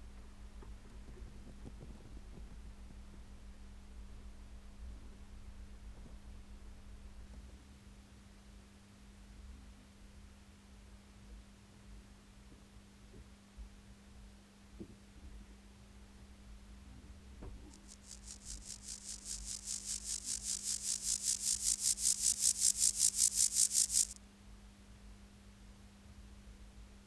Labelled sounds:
Heath Grasshopper (Chorthippus vagans)
- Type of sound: calling song